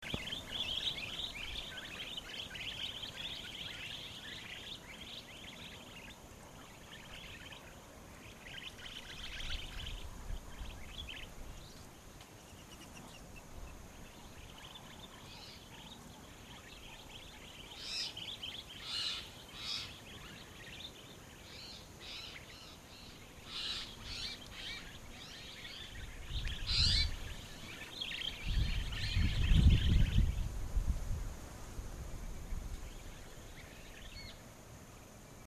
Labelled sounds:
Miombo Blue-eared Starling (Lamprotornis elisabeth)
- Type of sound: song
- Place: Lazy J Ranch, Lusaka, Zambia
- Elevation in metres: 1311
- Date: 2012-06-23 15:25
- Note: Flock of over 30 birds in Terminalia/Combretum mixed woodland